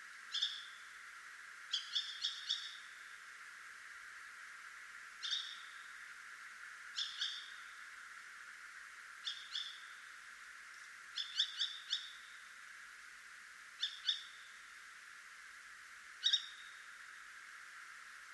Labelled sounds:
Northern Hawk-Owl (Surnia ulula)